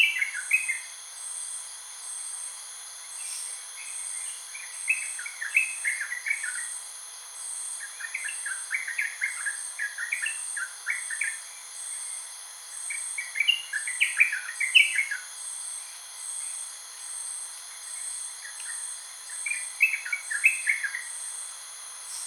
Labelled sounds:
Yellow-vented Bulbul (Pycnonotus goiavier)
- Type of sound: dawn song